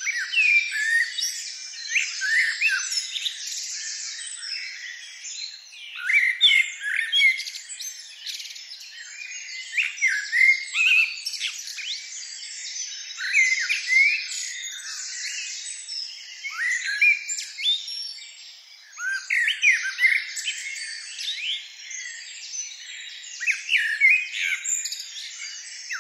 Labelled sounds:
Common Blackbird (Turdus merula)
- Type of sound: song